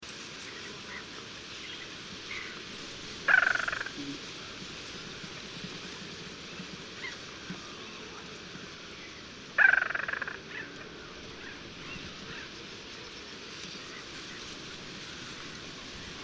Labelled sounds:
Little Crake (Zapornia parva)
- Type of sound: call
- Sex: female
- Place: Objezierze, Wielkopolskie Voivodeship, Poland
- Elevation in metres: 60
- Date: 2013-04-26 12:00
- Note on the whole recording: Calls from reeds